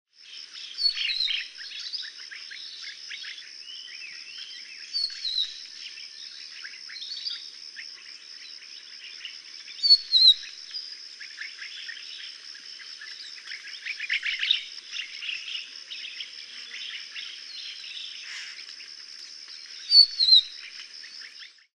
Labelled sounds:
Streaked Bulbul (Ixos malaccensis)